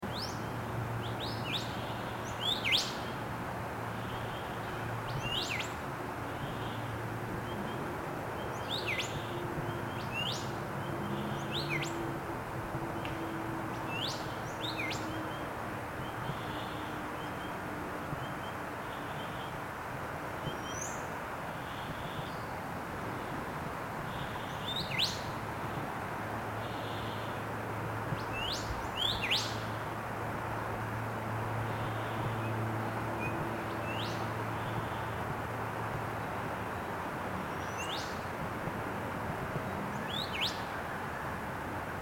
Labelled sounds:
Australian Golden Whistler (Pachycephala pectoralis)
- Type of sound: Traffic noise and my breathing after climbing a hill, song
- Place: West Launceston, Launceston City Council, Tasmania, Australia
- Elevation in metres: 160
- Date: 2022-04-19 08:15
- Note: A bird calling from trees on top of a hill next to the caravan park